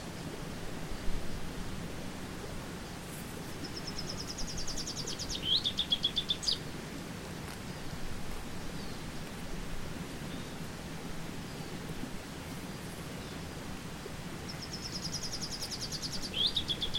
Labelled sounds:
Common Chaffinch (Fringilla coelebs)
- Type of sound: subsong